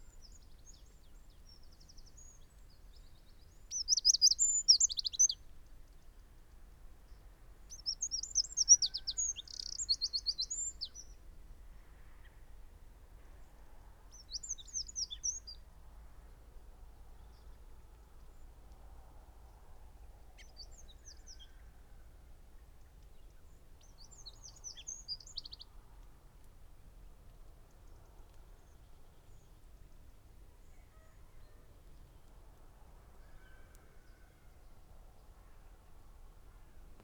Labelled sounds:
Eurasian Wren (Troglodytes troglodytes)
- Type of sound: song